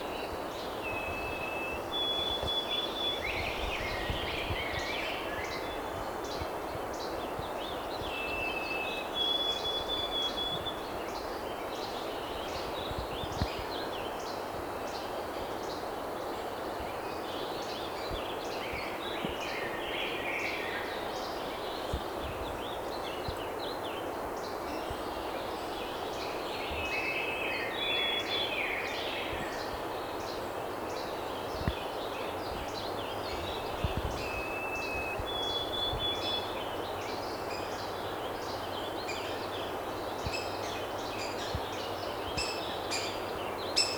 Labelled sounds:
White-throated Sparrow (Zonotrichia albicollis)
- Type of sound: song